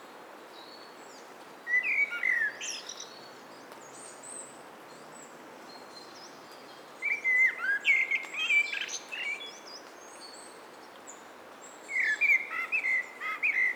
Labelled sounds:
Common Blackbird (Turdus merula)
- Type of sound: song